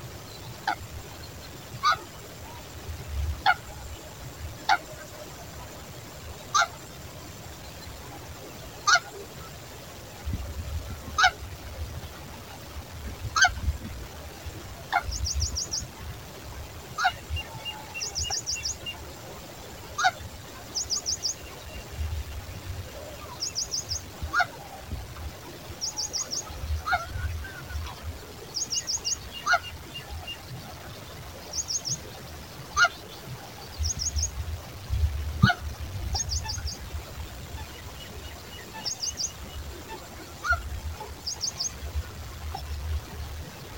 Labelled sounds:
Eurasian Coot (Fulica atra)
- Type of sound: call